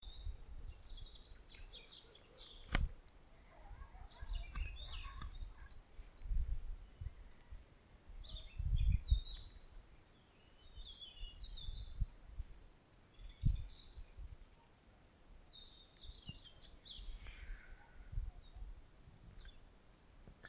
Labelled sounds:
European Robin (Erithacus rubecula)
- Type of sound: call, song
- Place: São João das Lampas, Sintra, Lisboa, Portugal
- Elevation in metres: 40
- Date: 2018-09-29 09:00
- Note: Filter was used. Bush and shrub habitat. What is the soft "theee" in the background? And also the song in the first 3 seconds?